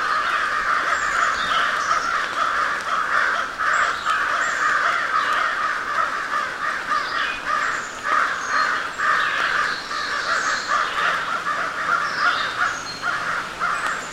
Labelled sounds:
American Crow (Corvus brachyrhynchos)
- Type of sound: alarm call